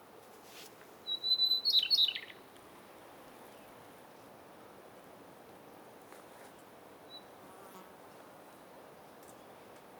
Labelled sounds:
Taiwan Shortwing (Brachypteryx goodfellowi)
- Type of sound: call, song
- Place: Alishan Township, Chiayi County, Taiwan
- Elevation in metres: 2900
- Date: 2022-06-16 11:10